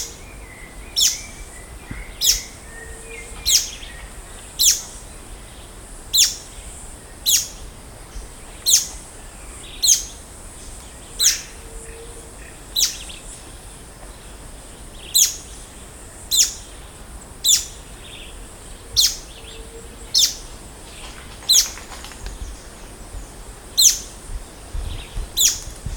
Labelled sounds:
Buff-browed Foliage-gleaner (Syndactyla rufosuperciliata)
- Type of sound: call